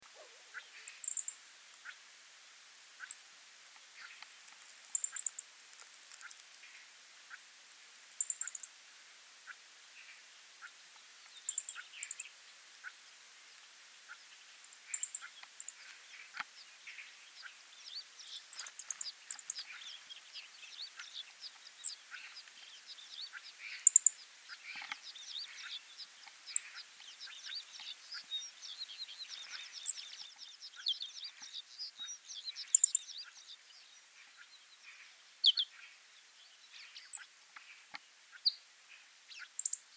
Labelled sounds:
Meadow Bunting (Emberiza cioides)
- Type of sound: flight call
- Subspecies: cioides
- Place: Khustain Nuruu National Park, Argalant, Töv, Mongolia
- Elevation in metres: 1600
- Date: 2017-06-05 05:22
- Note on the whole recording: male chasing a female